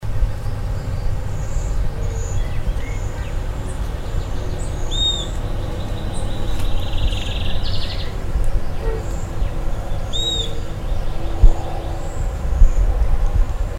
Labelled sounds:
Southern Beardless Tyrannulet (Camptostoma obsoletum)
- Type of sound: call
- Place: Albania (Guajira), Colombia
- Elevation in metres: 400
- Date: 2005-06-15 08:00